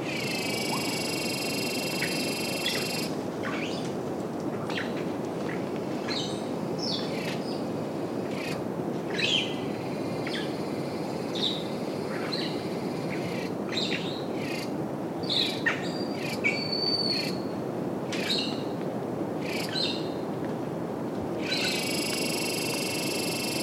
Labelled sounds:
Red-bellied Grackle (Hypopyrrhus pyrohypogaster)